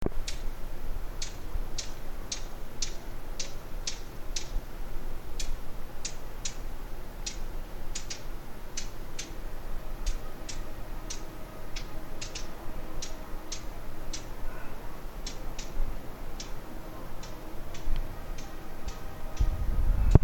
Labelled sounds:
Lesser Whitethroat (Curruca curruca)
- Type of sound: alarm call
- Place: Garmisch-Partenkirchen (near Mittenwald), Oberbayern, Bayern, Germany
- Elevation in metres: 900
- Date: 2017-07-13 21:00